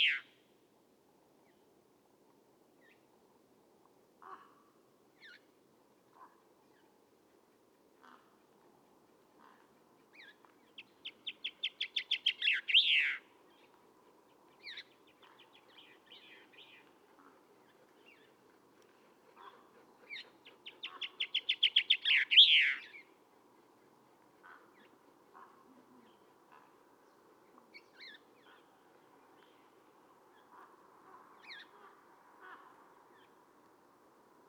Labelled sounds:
Tenerife Blue Chaffinch (Fringilla teydea)